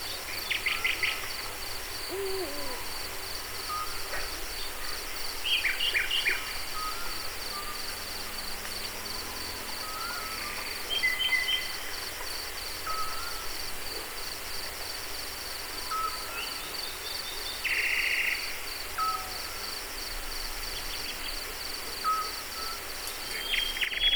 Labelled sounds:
Eurasian Scops Owl (Otus scops)
- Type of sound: song
- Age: adult
- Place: Hotel El Horcajo (near Montecorto), Málaga, Andalusia, Spain
- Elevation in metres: 440
- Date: 2023-04-20 04:30
- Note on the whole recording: Overnight recording